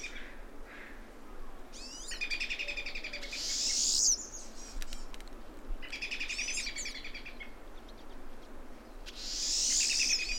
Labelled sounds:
Pine Siskin (Spinus pinus)